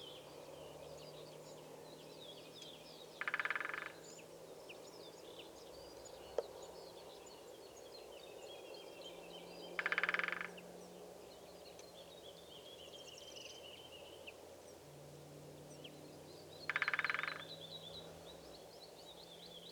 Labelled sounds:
Great Spotted Woodpecker (Dendrocopos major)